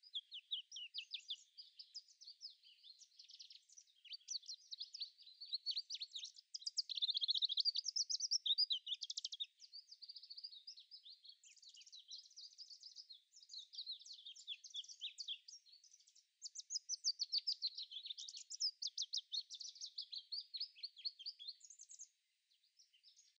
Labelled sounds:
Pallas's Leaf Warbler (Phylloscopus proregulus)
- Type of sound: song